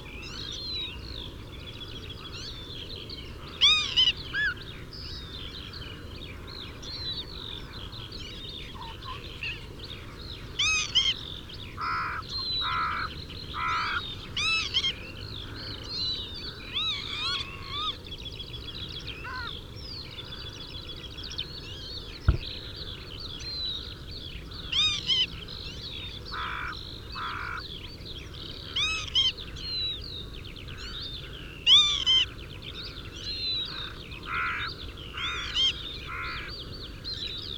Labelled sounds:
Northern Lapwing (Vanellus vanellus)